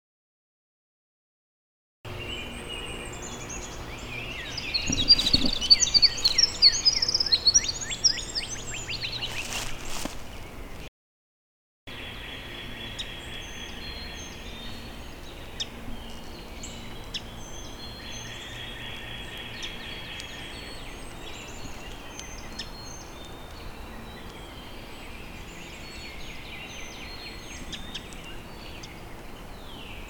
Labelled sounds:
Winter Wren (Troglodytes hiemalis)
- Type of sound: call, song
- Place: Ridley Creek State Park, Delaware County, Pennsylvania, United States
- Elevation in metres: 110
- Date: 2017-04-02 07:30
- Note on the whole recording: calling as it was feeding & exploring alongside a pipeline cut on a hill